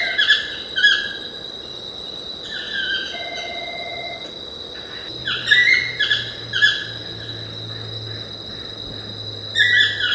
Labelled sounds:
Yellow-throated Toucan (Ramphastos ambiguus)
- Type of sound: song